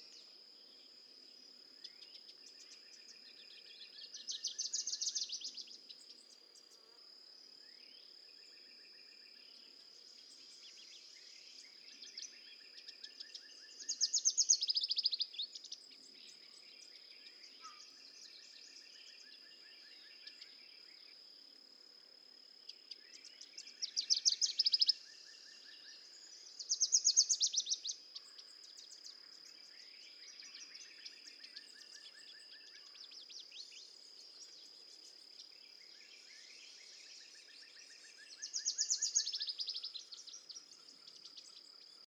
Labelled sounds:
Wilson's Warbler (Cardellina pusilla)